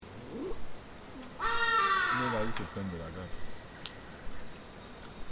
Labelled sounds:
Hadada Ibis (Bostrychia hagedash)
- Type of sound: flight call, song
- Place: Lobeke National park, trail to gran savana, second point of recording., Cameroon
- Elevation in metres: 460
- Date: 2019-03-14 10:00
- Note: I heard and saw two males flying over the canopy in forest interior. Very close lowland Gorillas!!. Recording distance was 35 meters for me